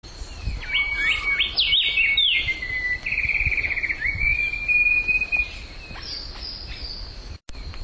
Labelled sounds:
Thick-billed Heleia (Heleia crassirostris)
- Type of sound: song
- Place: Paurlalo, Flores, Indonesia
- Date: 2007-08-30